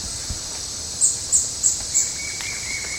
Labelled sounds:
Checker-throated Stipplethroat (Epinecrophylla fulviventris)
- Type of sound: call
- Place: Corregimiento de Cristóbal, Colon, Colon, Panama
- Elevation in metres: 70
- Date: 2014-07-25 08:00